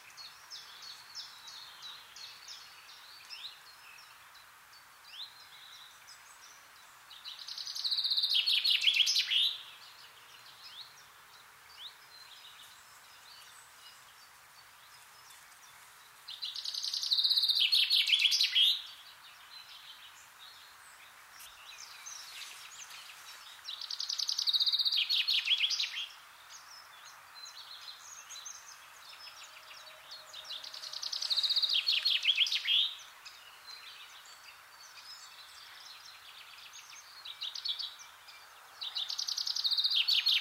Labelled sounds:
Common Chaffinch (Fringilla coelebs)
- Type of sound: Song